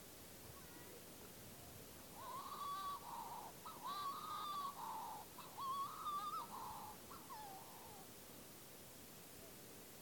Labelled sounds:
Manx Shearwater (Puffinus puffinus)
- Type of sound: flight call, song
- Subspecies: puffinus
- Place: Ram's Valley, St Mary's, Isles of Scilly, England, United Kingdom
- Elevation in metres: 10
- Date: 2020-05-16 01:30
- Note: Recorded above Hugh Town during nocturnal recording. There is a large breeding population on the archipelago, with the nearest nest site c.600m away on Peninnis Head